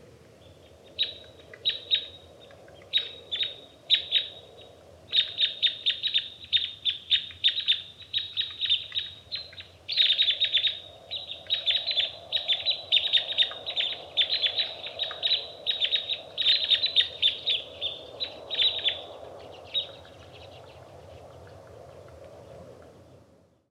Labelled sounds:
Parrot Crossbill (Loxia pytyopsittacus)
- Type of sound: flight call